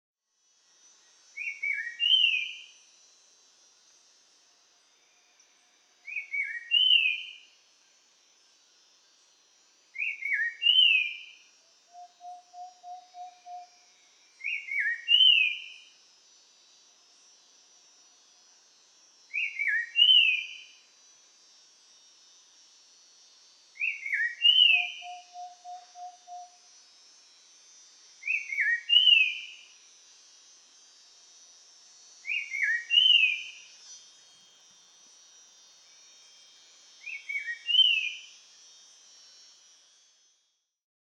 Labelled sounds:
Slate-colored Grosbeak (Saltator grossus)
- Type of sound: song
- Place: Mozeskreek area, W Suriname, Suriname
- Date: 2014-03-12 07:30